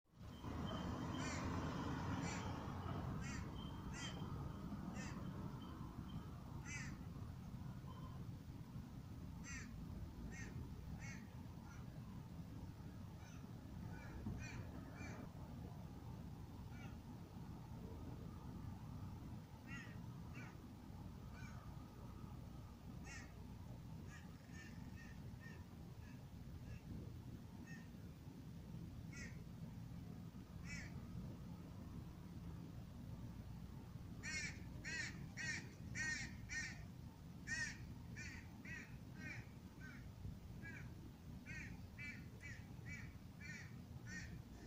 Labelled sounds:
American Crow (Corvus brachyrhynchos)
- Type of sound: call
- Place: Washington Park Arboretum, Seattle, King County, Washington, United States
- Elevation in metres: 40
- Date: 2017-08-08 09:00
- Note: group of birds in conifer; urban habitat